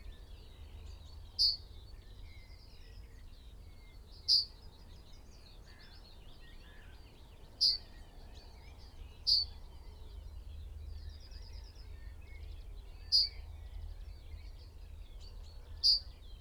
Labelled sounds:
Yellowhammer (Emberiza citrinella)
- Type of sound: call